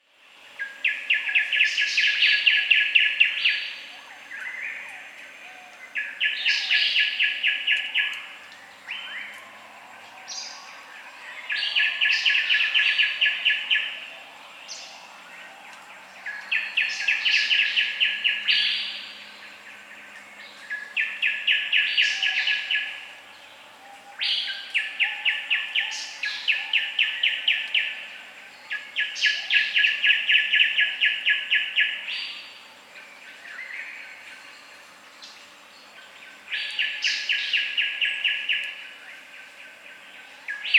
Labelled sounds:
Pin-striped Tit-Babbler (Mixornis gularis)
- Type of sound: call, song
- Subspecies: saraburiensis
- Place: near Pha Kluay Mai Campground, Khao Yai National Park, Nakhon Ratchasima, Thailand
- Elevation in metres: 700
- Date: 2016-04-26 08:30